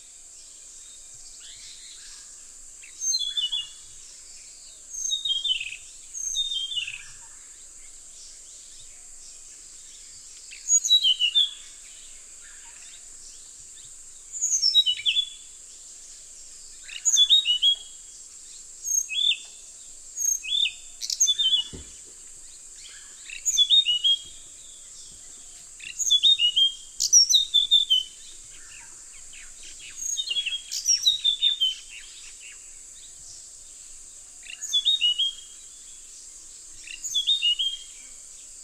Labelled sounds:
Blue-throated Blue Flycatcher (Cyornis rubeculoides)
- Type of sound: song